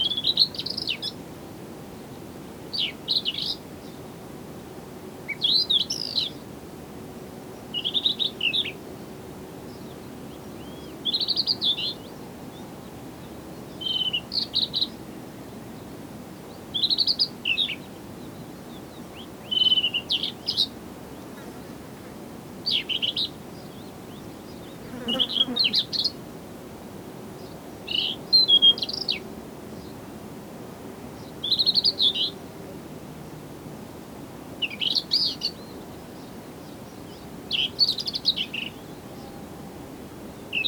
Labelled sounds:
Rufous-tailed Scrub Robin (Cercotrichas galactotes)
- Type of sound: song